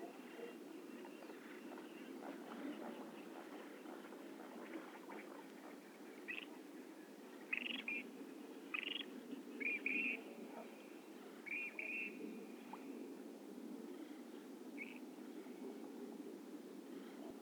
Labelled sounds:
Western Grebe (Aechmophorus occidentalis)
- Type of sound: song